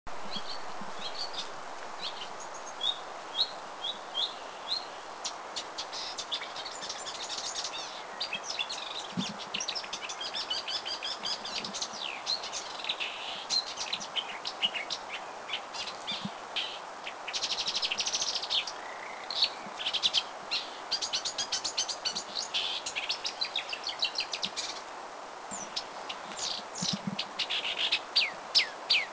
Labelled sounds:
Marsh Warbler (Acrocephalus palustris)
- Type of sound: song
- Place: Viersel, Antwerp, Flanders, Belgium
- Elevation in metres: 10
- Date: 2010-05-15 08:00